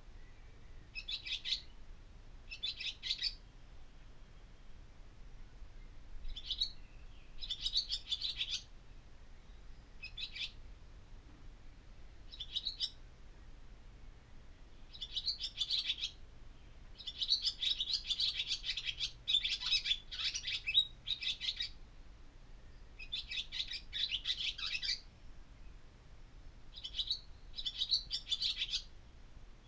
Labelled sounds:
Barn Swallow (Hirundo rustica)